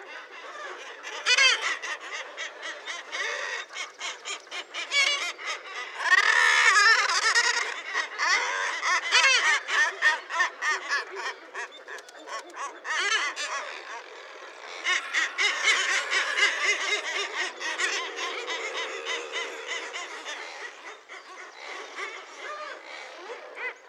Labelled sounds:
Common Murre (Uria aalge)
- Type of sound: call